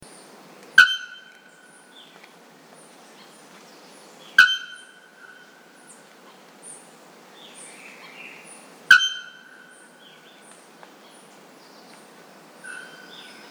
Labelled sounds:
Bare-throated Bellbird (Procnias nudicollis)
- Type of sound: song
- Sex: male
- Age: adult
- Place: Reserva Biológica do Tinguá, Miguel Pereira, Rio de Janeiro, Brazil
- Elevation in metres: 880
- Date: 2020-11-14 10:00